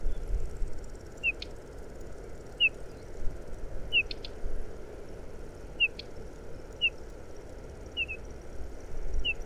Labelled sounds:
Whinchat (Saxicola rubetra)
- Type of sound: alarm call
- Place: Valloire, Savoie, Auvergne-Rhône-Alpes, France
- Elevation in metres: 2200
- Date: 2019-07-12 14:00